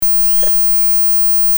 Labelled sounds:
Zimmer's Flatbill (Tolmomyias assimilis)
- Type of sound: call
- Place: Ramal Seringal Cachoeira, Xapuri, Acre, Brazil
- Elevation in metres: 260
- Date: 2013-06-24 06:30